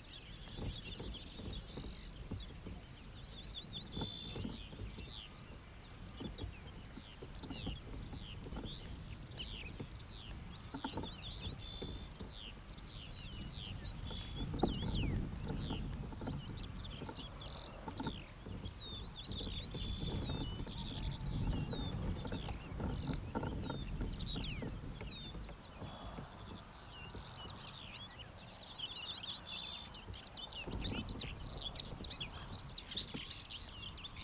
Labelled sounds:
Ortolan Bunting (Emberiza hortulana)
- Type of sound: song